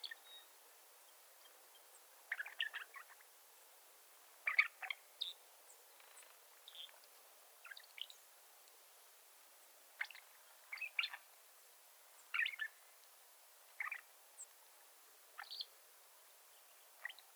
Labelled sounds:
Loggerhead Shrike (Lanius ludovicianus)
- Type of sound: song